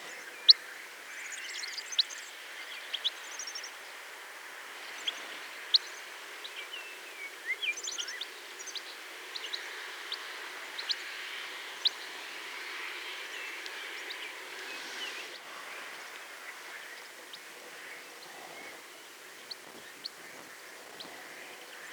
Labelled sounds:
European Goldfinch (Carduelis carduelis)
- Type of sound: flight call
- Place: Rogliano, Haute-Corse, Corse, France
- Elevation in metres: 0
- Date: 2019-04-12 07:00